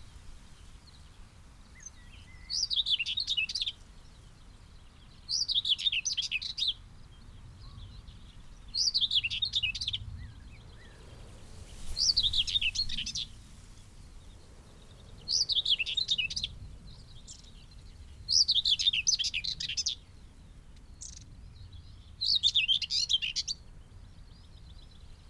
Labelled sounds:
Common Whitethroat (Curruca communis)
- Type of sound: song